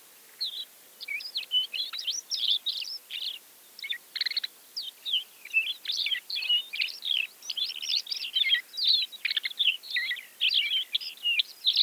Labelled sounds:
Lapland Longspur (Calcarius lapponicus)
- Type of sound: song